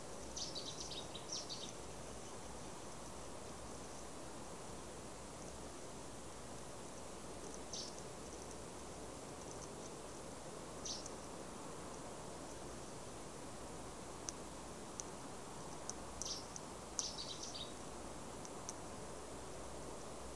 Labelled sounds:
Cetti's Warbler (Cettia cetti)
- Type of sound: song